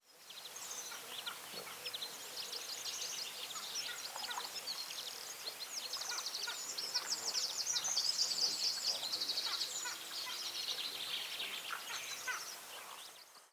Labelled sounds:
Spanish Imperial Eagle (Aquila adalberti)
- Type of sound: call
- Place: Campo Arañuelo (near La Herguijuela), Cáceres, Extremadura, Spain
- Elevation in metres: 240
- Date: 2023-02-26 08:00